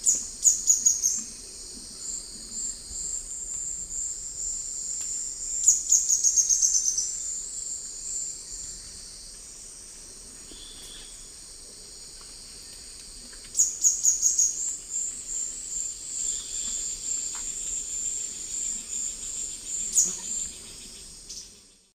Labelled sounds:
Ornate Stipplethroat (Epinecrophylla ornata)
- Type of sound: song